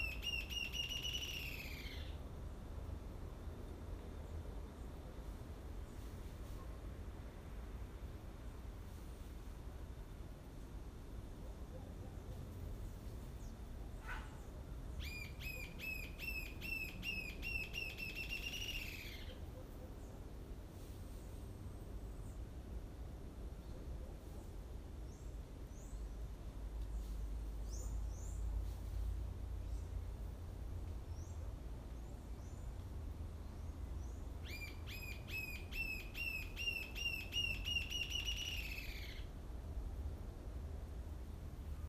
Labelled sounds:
Rufous-tailed Jacamar (Galbula ruficauda)
- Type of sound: song